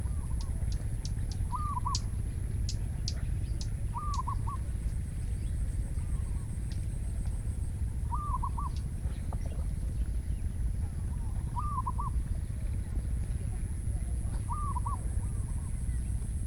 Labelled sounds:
Zebra Dove (Geopelia striata)
- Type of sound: song
- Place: Phnom Krom rice fields, Cambodia
- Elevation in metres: 10
- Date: 2012-01-22 09:59